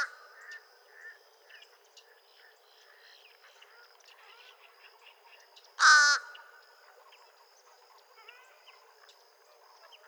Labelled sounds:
Fish Crow (Corvus ossifragus)
- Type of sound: call